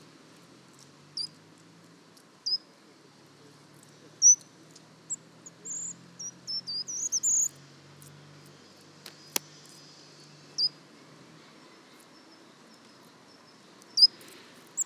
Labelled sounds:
Short-toed Treecreeper (Certhia brachydactyla)